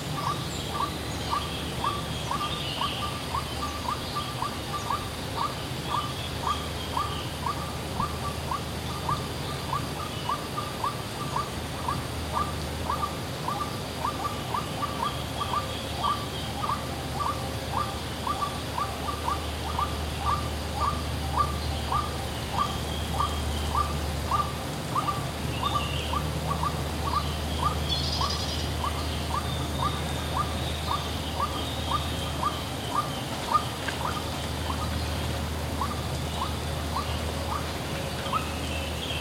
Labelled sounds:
White-breasted Waterhen (Amaurornis phoenicurus)
- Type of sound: call